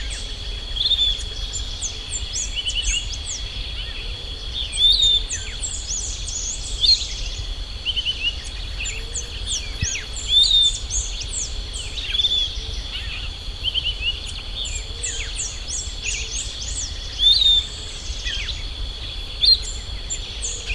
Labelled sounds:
Piratic Flycatcher (Legatus leucophaius)
- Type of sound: song